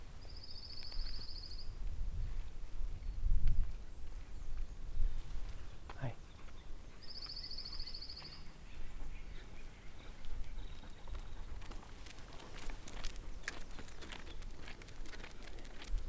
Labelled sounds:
Orange-crowned Warbler (Leiothlypis celata)
- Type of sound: song
- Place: Glen Ellen, Sonoma County, California, United States
- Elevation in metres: 100
- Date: 2022-06-11 08:00